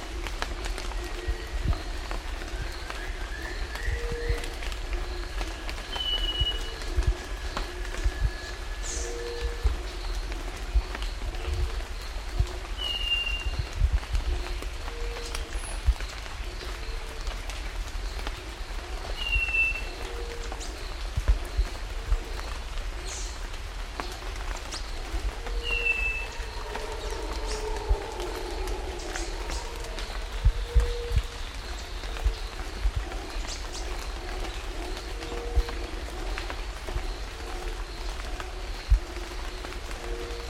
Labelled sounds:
Southern Nightingale-Wren (Microcerculus marginatus)
- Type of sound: song